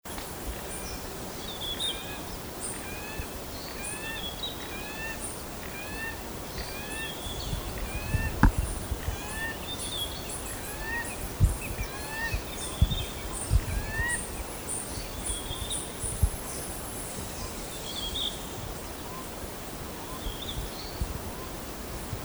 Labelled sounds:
Plate-billed Mountain Toucan (Andigena laminirostris)
- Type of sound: call
- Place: 9km ENE Mindo, Pichincha, Ecuador
- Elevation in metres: 2200
- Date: 1997-07-19 17:50
- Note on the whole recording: Natural calls at dusk. Unseen